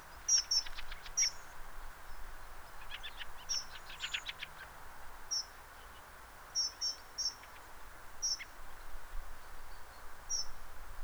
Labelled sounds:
Dunnock (Prunella modularis)
- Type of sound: alarm call
- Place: Welwyn Hatfield (near Hatfield), Hertfordshire, England, United Kingdom
- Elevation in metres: 80
- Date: 2015-12-16 09:41